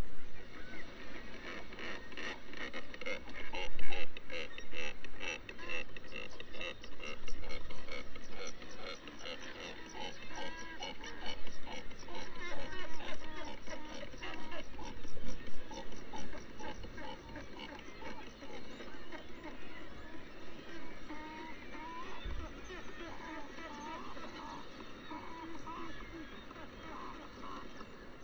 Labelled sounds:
European Shag (Gulosus aristotelis)
- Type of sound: call
- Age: adult
- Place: Tory Island, County Donegal, County Donegal, Ireland
- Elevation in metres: 10
- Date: 2023-06-18 05:30